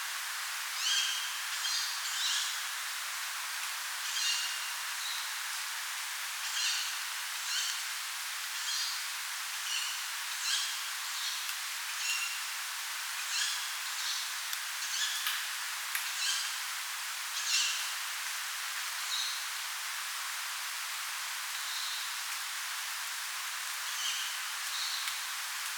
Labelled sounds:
Tawny Owl (Strix aluco)
- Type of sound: begging call